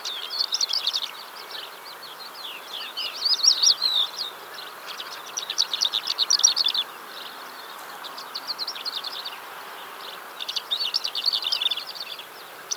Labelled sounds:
Greater Short-toed Lark (Calandrella brachydactyla)
- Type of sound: song